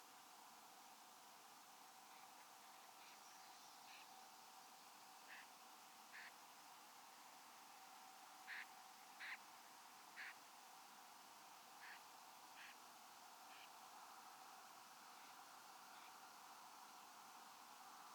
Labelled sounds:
Common Snipe (Gallinago gallinago)
- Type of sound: nocturnal flight call
- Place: Panazol, Haute-Vienne, Nouvelle-Aquitaine, France
- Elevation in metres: 300
- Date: 2021-11-11 00:46